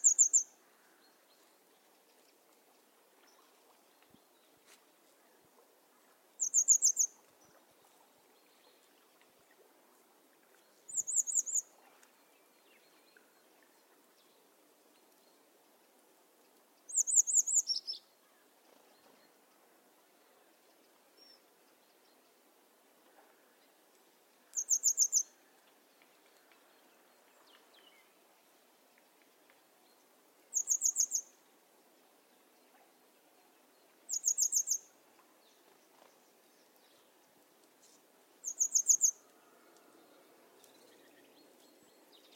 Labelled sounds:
Grey Wagtail (Motacilla cinerea)
- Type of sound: song